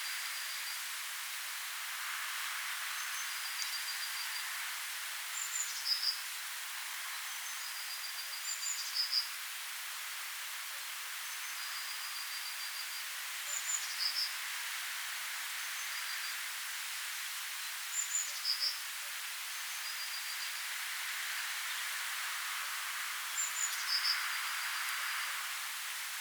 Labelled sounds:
Eurasian Blue Tit (Cyanistes caeruleus)
- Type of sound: song